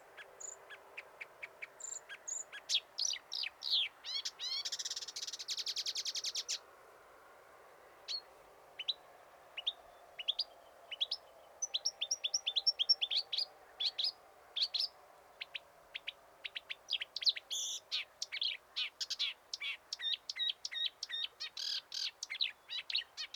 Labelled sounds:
Marsh Warbler (Acrocephalus palustris)
- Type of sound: song